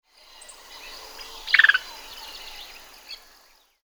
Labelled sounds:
Rusty-fronted Tody-Flycatcher (Poecilotriccus latirostris)
- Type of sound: canto
- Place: Ramal do Noca, Brazil
- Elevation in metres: 200
- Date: 2018-07-16 09:20